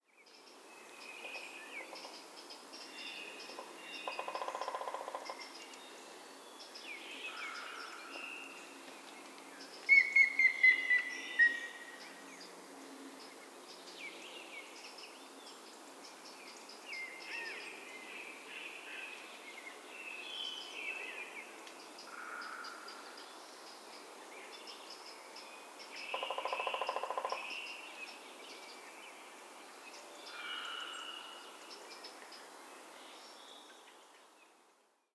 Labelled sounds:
Grey-headed Woodpecker (Picus canus)
- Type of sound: drumming, song
- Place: Bludesch (near Schlins), Bludenz, Vorarlberg, Austria
- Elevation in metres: 550
- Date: 2024-02-25 09:30
- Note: also drumming: Dendrocopos major